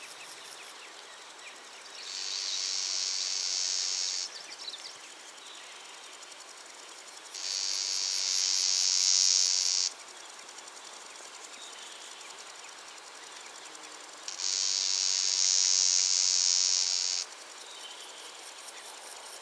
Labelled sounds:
Chinese Bush Warbler (Locustella tacsanowskia)
- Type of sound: song
- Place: Bol'shaya Rechka, Irkutsky District, Irkutskaya oblast', Russian Federation
- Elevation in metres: 460
- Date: 2019-06-18 11:00